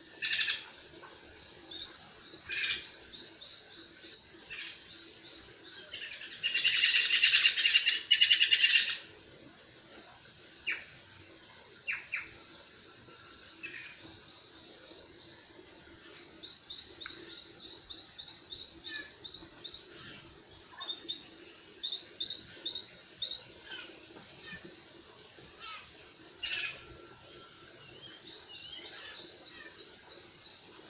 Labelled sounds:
Black-chested Jay (Cyanocorax affinis)